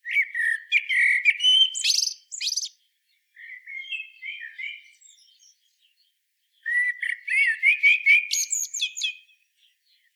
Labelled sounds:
Common Blackbird (Turdus merula)
- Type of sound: song